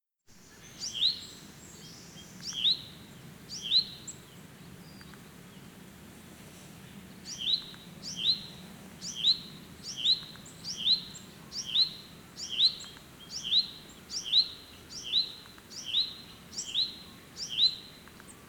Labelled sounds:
Hutton's Vireo (Vireo huttoni)
- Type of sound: song
- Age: adult
- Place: Campbell Valley Regional Park, British Columbia, Canada
- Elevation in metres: 80
- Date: 2001-03-23 08:00
- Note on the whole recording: Stereo. Two Sennheiser mics with analog cassette tape